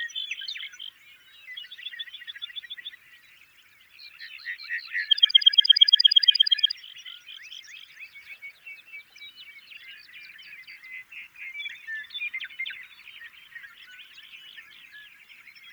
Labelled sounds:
Lark Bunting (Calamospiza melanocorys)
- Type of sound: song